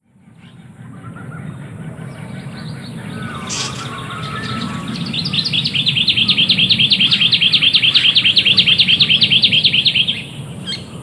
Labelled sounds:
White-winged Triller (Lalage tricolor)
- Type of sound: song
- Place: Campbell Park, Majura, Australian Capital Territory, Australia
- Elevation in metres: 600
- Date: 2014-11-03 18:00